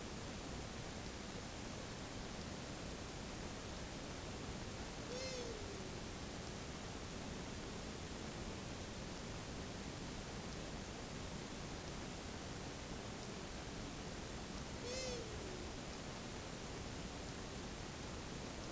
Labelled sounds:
Long-eared Owl (Asio otus)
- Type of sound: song